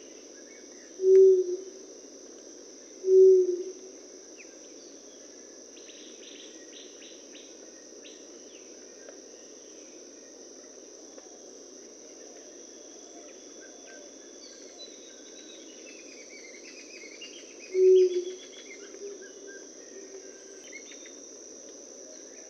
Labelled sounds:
Green-billed Coucal (Centropus chlororhynchos)
- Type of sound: song